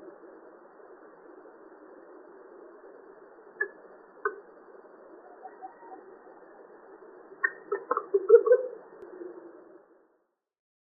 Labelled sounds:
Andean Motmot (Momotus aequatorialis)